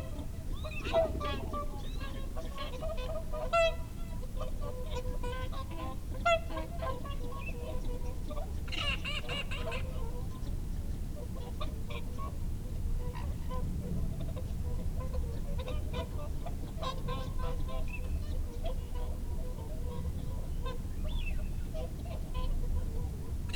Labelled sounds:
Whooper Swan (Cygnus cygnus)